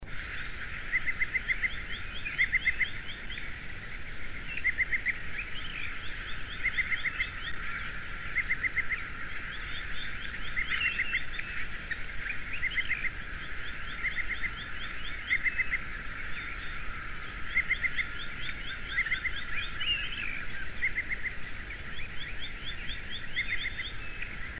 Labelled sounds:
Northern White-fringed Antwren (Formicivora intermedia)
- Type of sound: song
- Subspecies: intermedia
- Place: Sabana Grande (aprox 20 km al W de la ciudad de Riohacha), Municipio Riohacha, La Guajira, Colombia
- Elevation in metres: 3
- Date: 2000-11-01